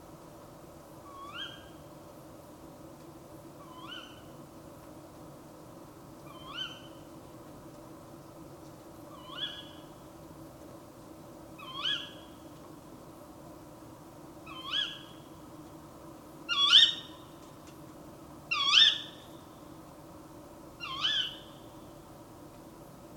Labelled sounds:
Tawny Owl (Strix aluco)
- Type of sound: flight call
- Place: Coudray, Mayenne, Pays de la Loire, France
- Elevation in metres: 70
- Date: 2021-08-05 00:30